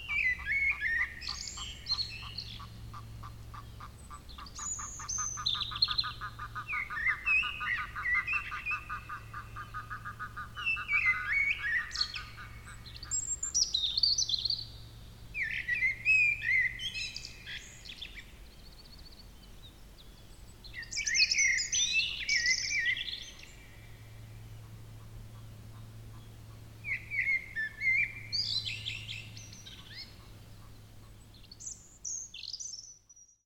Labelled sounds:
Red-throated Loon (Gavia stellata)
- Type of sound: flight call